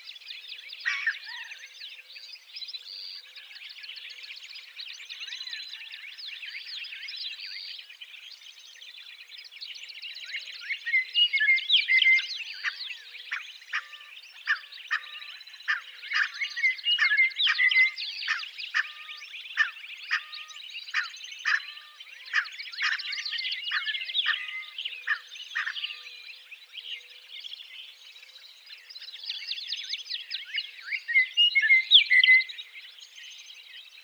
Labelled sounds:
Scott's Oriole (Icterus parisorum)
- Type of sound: dawn song